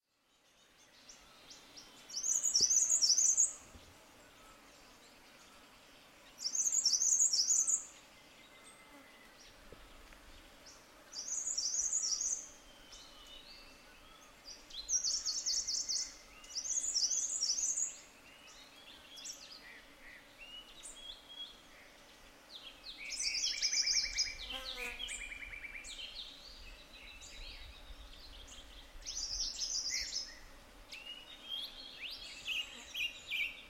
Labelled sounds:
Davison's Leaf Warbler (Phylloscopus intensior)
- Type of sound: song
- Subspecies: muleyitensis
- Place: track to Yay Ayekan reservoir, near Kalaw, Myanmar
- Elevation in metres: 1400
- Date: 2016-04-04 09:00
- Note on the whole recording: Singing strongly close to trail - seen well